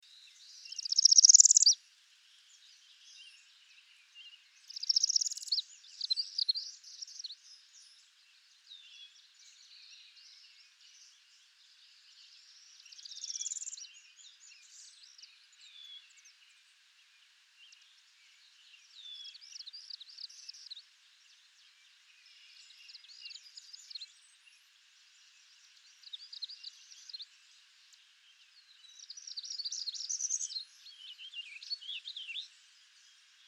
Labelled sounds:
Northern Parula (Setophaga americana)
- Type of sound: song, subsong
- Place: Tawas Point State Park (near East Tawas), Iosco County, Michigan, United States
- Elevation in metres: 180
- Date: 2023-05-19 06:52